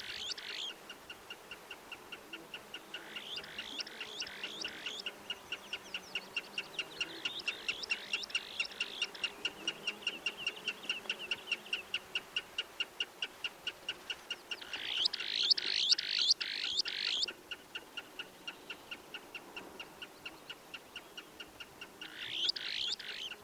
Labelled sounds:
Broad-billed Sandpiper (Calidris falcinellus)
- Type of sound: song